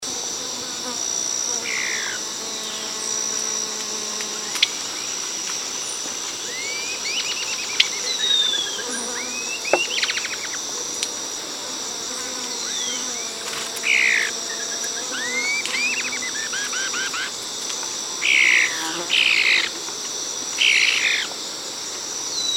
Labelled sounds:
White-plumed Antbird (Pithys albifrons)
- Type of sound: two different call types
- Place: Serra do Navio, AP, Brazil
- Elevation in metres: 170
- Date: 2000-12-01 10:00
- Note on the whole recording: at ant swarm in terra firma forest - 'churr' calls and descending whistles - I IDed the whistles as Pithys albifrons by comparison with XC163560, XC28104 and XC5040 - Pecnostola rufifrons and Dendrocolaptes picumnus were also present